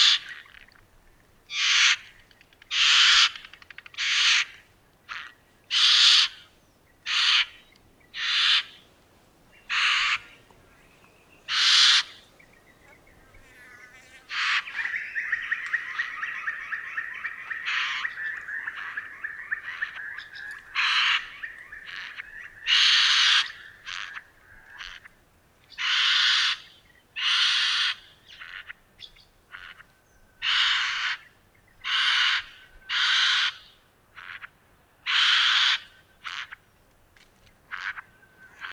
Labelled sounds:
Spotted Bowerbird (Chlamydera maculata)
- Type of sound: call